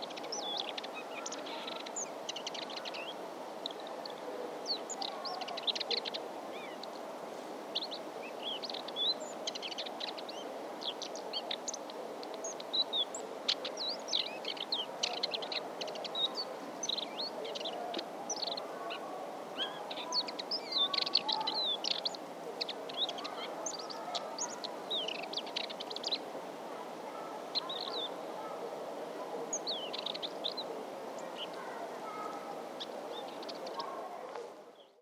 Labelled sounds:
Dartford Warbler (Curruca undata)